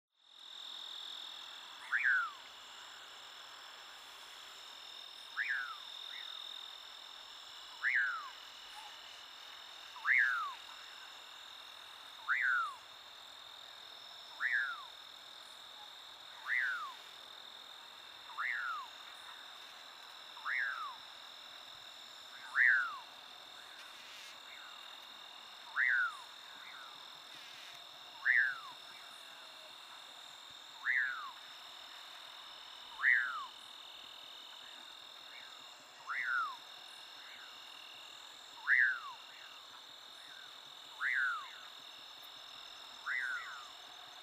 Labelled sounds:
Pauraque (Nyctidromus albicollis)
- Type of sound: song
- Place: Salineno Shortcut Road, Salineno, Starr County, Texas, United States
- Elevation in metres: 80
- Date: 2015-05-08 05:37
- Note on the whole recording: gets closer at 1:46